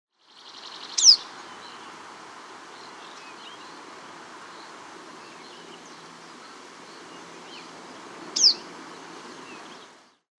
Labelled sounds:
Northern Fiscal (Lanius humeralis)
- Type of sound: call
- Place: Plains around Chelinda, Nyika NP, Malawi
- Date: 2017-12-09 16:00
- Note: Unusual call of a bird in flight